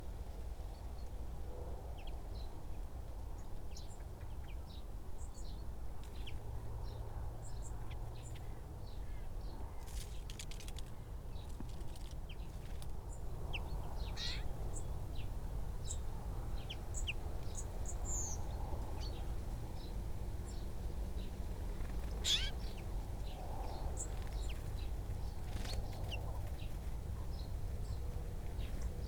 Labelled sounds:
Brambling (Fringilla montifringilla)
- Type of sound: call
- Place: Ryedale District (near West Lutton), North Yorkshire, England, United Kingdom
- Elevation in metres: 110
- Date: 2017-10-08 08:48
- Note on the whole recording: Brambling call ... not filtered ... parabolic ... background noise ... a few faint calls